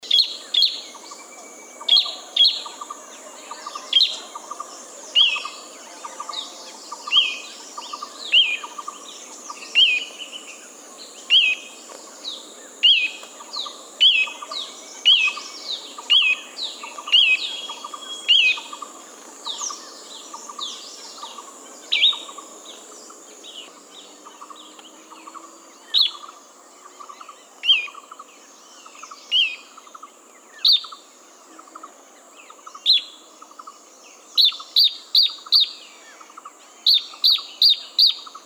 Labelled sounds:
Hill Prinia (Prinia superciliaris)
- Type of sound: call
- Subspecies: klossi
- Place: east of Ho Tuyen Lam Lake, Dalat Plateau, Lam Ha District, Lâm Đồng, Vietnam
- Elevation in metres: 1550
- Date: 2014-03-09 06:59
- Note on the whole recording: Probably the same bird as XC201039